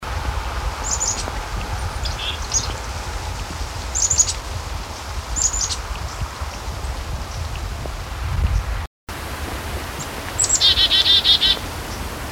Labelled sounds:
Black-capped Chickadee (Poecile atricapillus)
- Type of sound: call
- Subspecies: septentrionalis
- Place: Montana: Browning, Glacier County, United States
- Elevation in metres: 1500
- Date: 2018-08-26 07:00